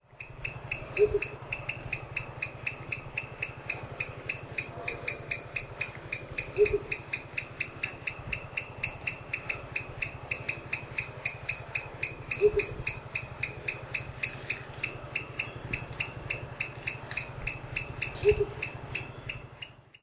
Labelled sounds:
Helmeted Pygmy Tyrant (Lophotriccus galeatus)
- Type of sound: song
- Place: Rio Grande forest reserve, Bolívar, Venezuela
- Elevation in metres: 160
- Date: 2015-02-03 00:00